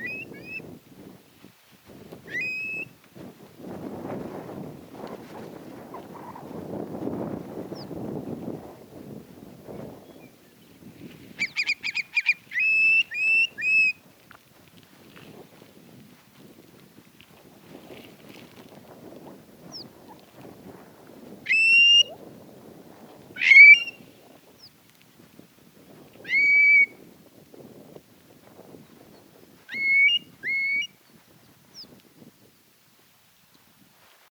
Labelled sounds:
Long-billed Curlew (Numenius americanus)
- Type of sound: call